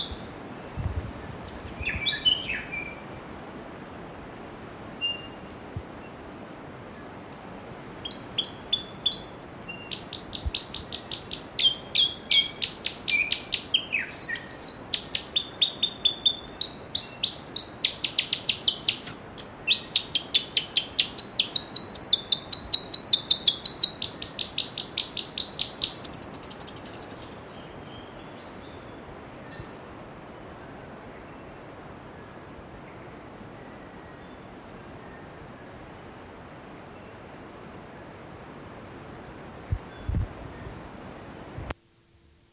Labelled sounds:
South Island Robin (Petroica australis)
- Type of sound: song
- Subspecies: rakiura
- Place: Ulva I., Stewart Island, New Zealand
- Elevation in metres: 10
- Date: 2010-02-16 11:00